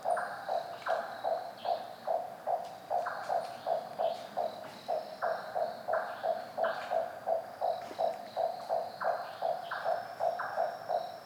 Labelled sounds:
Large-tailed Nightjar (Caprimulgus macrurus)
- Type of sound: song